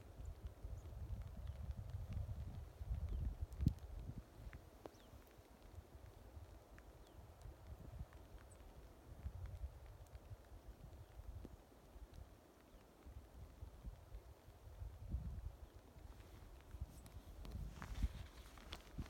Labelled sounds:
Lapland Longspur (Calcarius lapponicus)
- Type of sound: flight call
- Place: Kallesmærks Hede, Blåvand, Denmark
- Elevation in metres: 10
- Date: 2021-10-17 11:30
- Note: The bird was flying over while calling. Heathland habitat